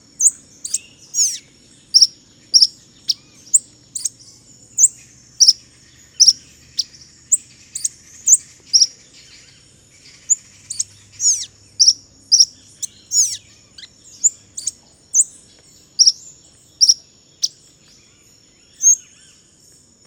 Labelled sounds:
Scaly-breasted Hummingbird (Phaeochroa cuvierii)
- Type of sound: song